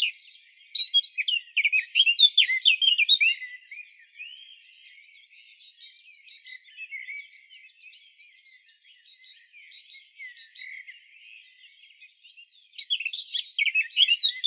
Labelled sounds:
Eurasian Blackcap (Sylvia atricapilla)
- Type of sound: song